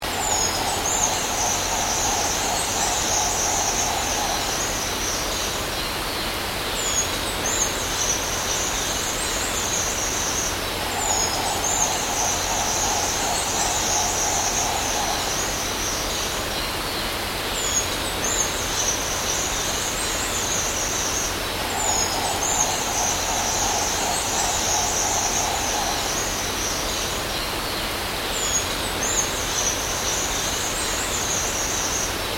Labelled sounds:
Loveridge's Sunbird (Cinnyris loveridgei)
- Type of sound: song
- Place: Kimhandu Hill, Uluguru South F.R, Morogoro Region, Tanzania
- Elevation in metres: 1710
- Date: 1993-11-09 06:14
- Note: In the background a turaco is head (work in progress)